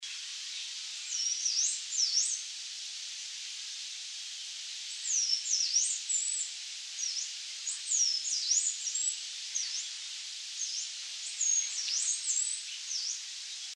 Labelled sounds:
Yellow-browed Warbler (Phylloscopus inornatus)
- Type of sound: call, song
- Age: adult
- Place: 浙江海盐绮园, China
- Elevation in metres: 5
- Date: 2024-04-11 12:00
- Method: in the hand